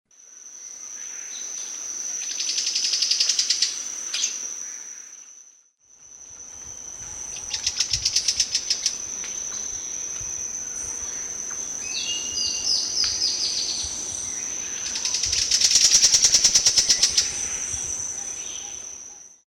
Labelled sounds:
Slaty-winged Foliage-gleaner (Philydor fuscipenne)
- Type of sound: duet, song
- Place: Los Ríos: 'Río Palenque Science Center', Ecuador
- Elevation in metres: 200